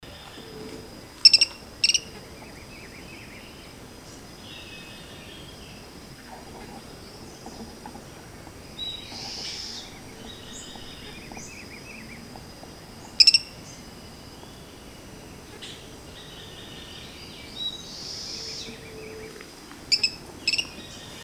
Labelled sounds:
Drab-breasted Bamboo Tyrant (Hemitriccus diops)
- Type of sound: song
- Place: Fazenda Colorado, Londrina - PR, Brazil
- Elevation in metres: 500
- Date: 2014-10-16 08:50